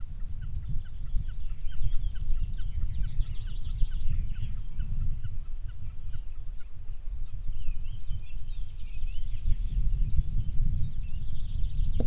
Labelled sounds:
Common Snipe (Gallinago gallinago)
- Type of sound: song
- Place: Caldeira Seca, Lajes das Flores, Azores, Portugal
- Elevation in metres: 600
- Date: 2023-05-22 10:38